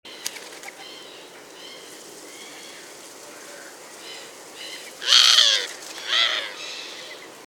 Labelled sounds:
Eurasian Collared Dove (Streptopelia decaocto)
- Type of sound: call
- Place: Huizen, Huizen, North Holland, Netherlands
- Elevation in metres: 0
- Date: 2010-03-14